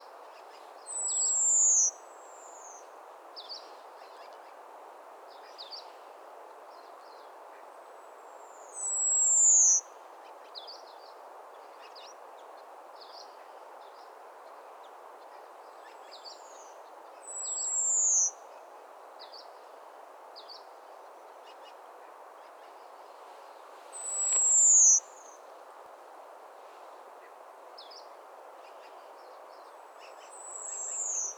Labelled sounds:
Hume's Leaf Warbler (Phylloscopus humei)
- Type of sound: song
- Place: Okinsky District, Buryatiya Republits, Russian Federation
- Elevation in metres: 2100
- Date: 2019-06-12 06:30